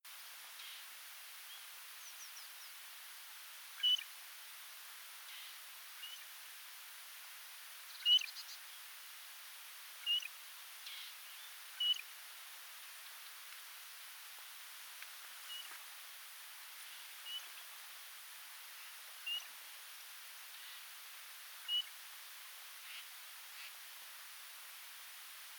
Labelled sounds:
Iberian Grey Shrike (Lanius meridionalis)
- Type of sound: alarm call, song
- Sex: male
- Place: Cidadelhe, Figueira de Castelo Rodrigo, Guarda, Portugal
- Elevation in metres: 420
- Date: 2015-06-07 07:48